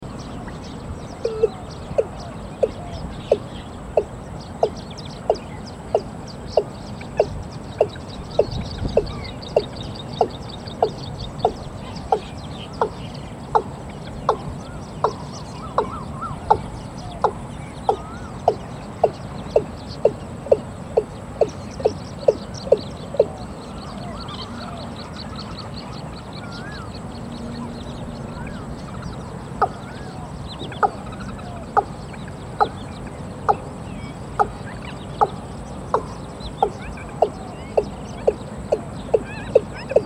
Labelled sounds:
Watercock (Gallicrex cinerea)
- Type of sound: song
- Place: Tambon Rangsit, Amphoe Thanyaburi, Chang Wat Pathum Thani, Thailand
- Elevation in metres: 0
- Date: 2018-03-15 17:30